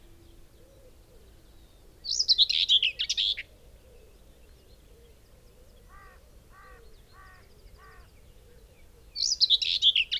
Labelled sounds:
Common Whitethroat (Curruca communis)
- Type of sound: song